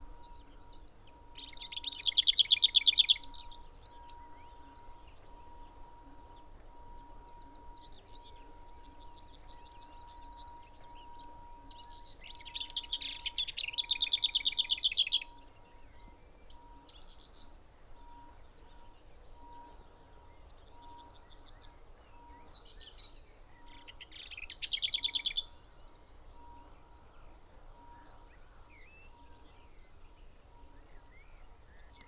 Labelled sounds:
Lesser Whitethroat (Curruca curruca)
- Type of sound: song
- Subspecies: curruca
- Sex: male
- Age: adult
- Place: Ryedale District (near Helperthorpe), North Yorkshire, England, United Kingdom
- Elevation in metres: 80
- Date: 2023-05-14 05:03